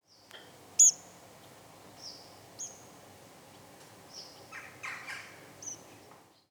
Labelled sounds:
Tree Pipit (Anthus trivialis)
- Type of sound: flight call
- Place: Cordes-sur-Ciel, Tarn, Occitanie, France
- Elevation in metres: 280
- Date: 2021-08-25 07:35
- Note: High-pass filtered (500Hz, 6dB). hd-p2 + clippy em272 in 30cm parabola